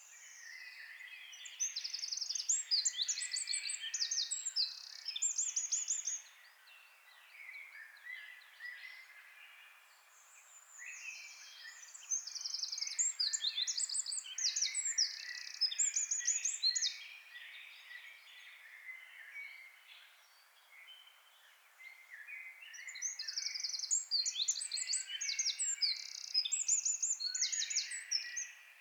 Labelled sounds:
Eurasian Wren (Troglodytes troglodytes)
- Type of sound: song